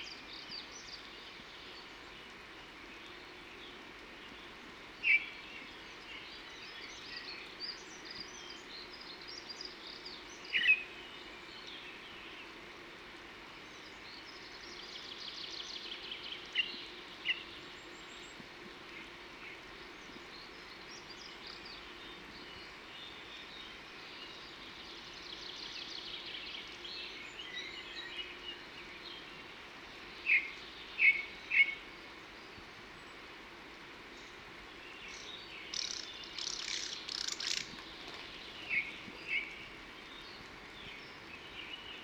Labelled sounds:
Ring Ouzel (Turdus torquatus)